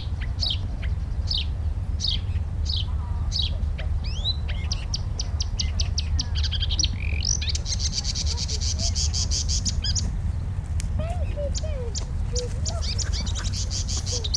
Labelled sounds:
Marsh Warbler (Acrocephalus palustris)
- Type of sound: song